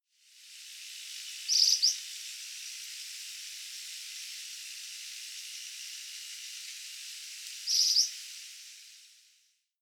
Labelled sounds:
Swinhoe's Minivet (Pericrocotus cantonensis)
- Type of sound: call
- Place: 'Prison Trees', Nanpu, Tangshan, Hebei Province, China
- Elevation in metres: 0
- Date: 2018-05-20 14:00
- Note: Migrant, likely perched but not seen